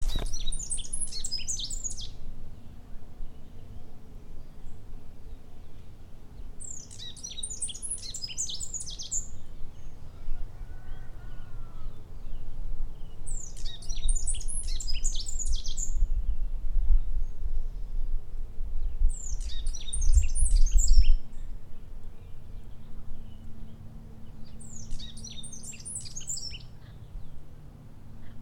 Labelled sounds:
Rufous-browed Wren (Troglodytes rufociliatus)
- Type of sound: song
- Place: Cerro del Huitepec, San Cristobal de las Casas, Chiapas, Mexico
- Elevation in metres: 2500
- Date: 2013-05-23 5:23